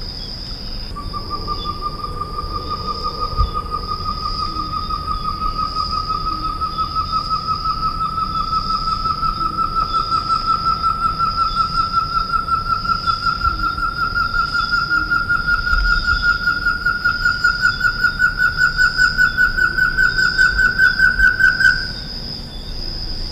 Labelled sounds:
Schwartz's Antthrush (Chamaeza turdina)
- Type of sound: song